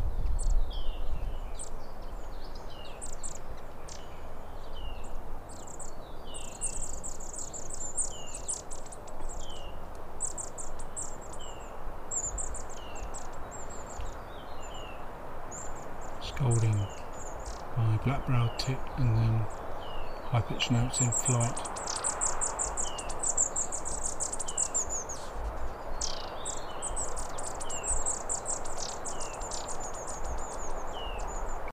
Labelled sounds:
Black-browed Bushtit (Aegithalos bonvaloti)
- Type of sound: call